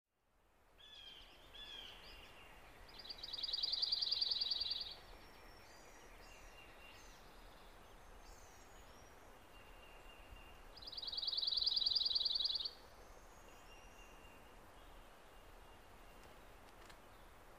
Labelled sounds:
Pine Warbler (Setophaga pinus)
- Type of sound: song
- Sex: male
- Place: Bankhead National Forest, Brushy Creek, Lawrence County, Alabama, United States
- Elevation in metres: 220
- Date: 2017-04-09 07:30
- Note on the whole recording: No modification. Bird singing from mature pine tree near trail in mixed woodland